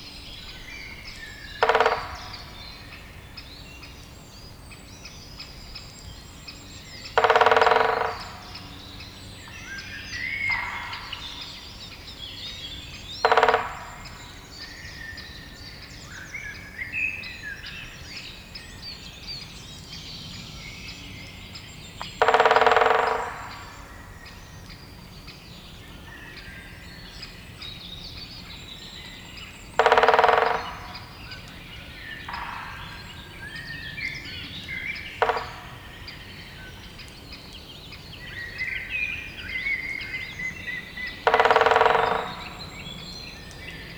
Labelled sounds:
Great Spotted Woodpecker (Dendrocopos major)